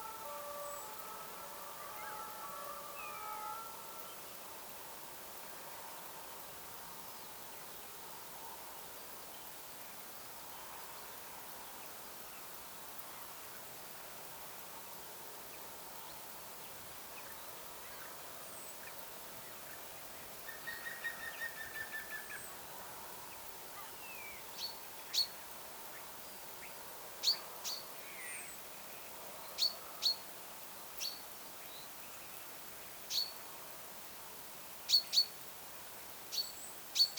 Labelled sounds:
Common Chaffinch (Fringilla coelebs)